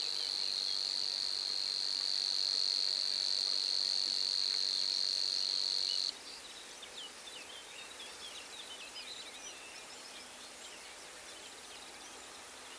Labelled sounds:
Savi's Warbler (Locustella luscinioides)